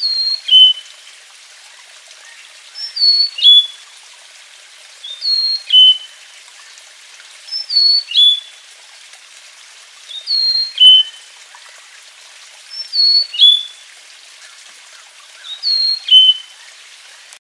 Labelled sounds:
Slaty-backed Nightingale-Thrush (Catharus fuscater)
- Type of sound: song